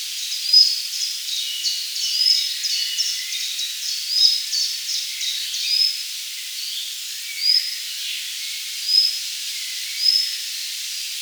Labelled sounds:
Collared Flycatcher (Ficedula albicollis)
- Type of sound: alarm call